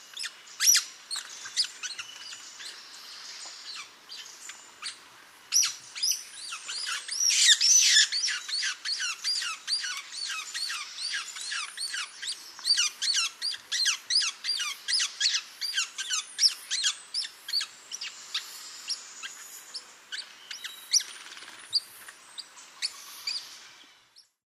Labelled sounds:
Golden-crowned Flycatcher (Myiodynastes chrysocephalus)
- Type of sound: call